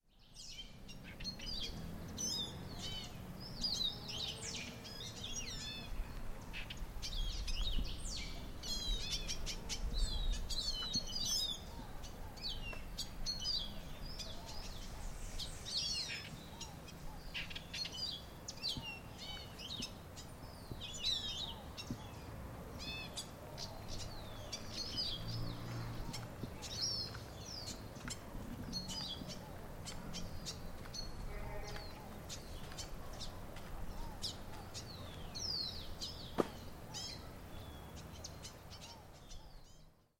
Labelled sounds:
Black-headed Siskin (Spinus notatus)
- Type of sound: call, song
- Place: Antigua Guatemala - road above Cerro de la Cruz, Guatemala
- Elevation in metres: 1700
- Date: 2018-07-19 09:00
- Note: Calls (and song?) of several birds from roadside trees